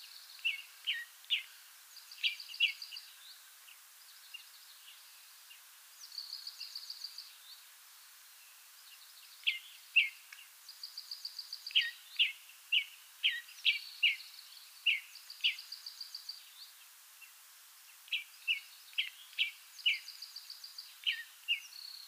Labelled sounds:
Western Bluebird (Sialia mexicana)
- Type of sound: dawn song